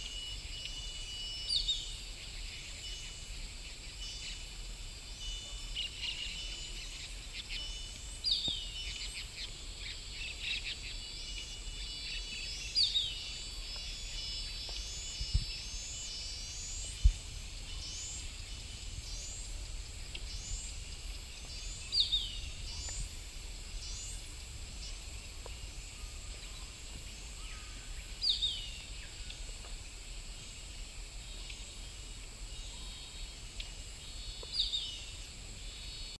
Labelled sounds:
Plumbeous Kite (Ictinia plumbea)
- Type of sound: song